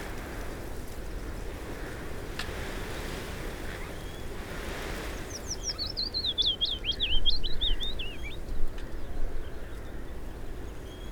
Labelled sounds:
Willow Warbler (Phylloscopus trochilus)
- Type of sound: song